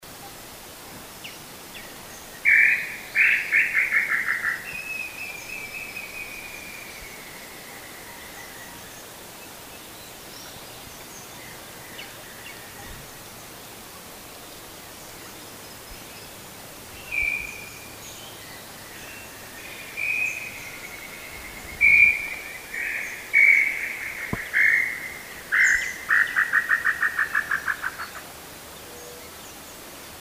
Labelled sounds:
Tataupa Tinamou (Crypturellus tataupa)
- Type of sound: canto
- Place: Reservas legais/Brandão, Cuite-PB, Paraíba, Brazil
- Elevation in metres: 450
- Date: 2014-04-26 05:15